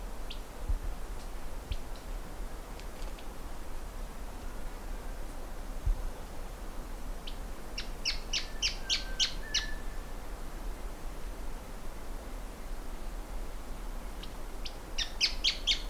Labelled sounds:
White-throated Tyrannulet (Mecocerculus leucophrys)